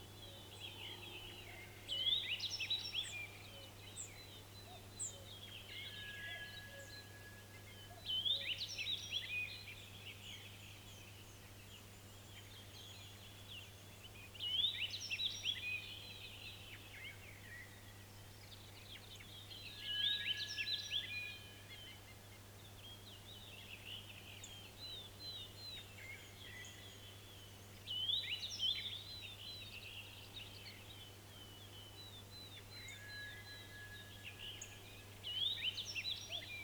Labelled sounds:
Rustic Bunting (Emberiza rustica)
- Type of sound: song